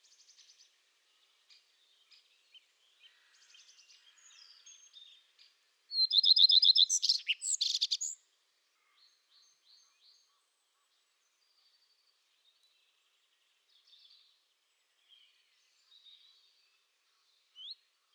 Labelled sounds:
Common Redstart (Phoenicurus phoenicurus)
- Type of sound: song